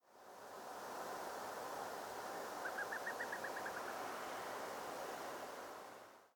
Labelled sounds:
Common Cuckoo (Cuculus canorus)
- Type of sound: flight call
- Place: Tarnos, Landes, Nouvelle-Aquitaine, France
- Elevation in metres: 40
- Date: 2022-05-31 01:35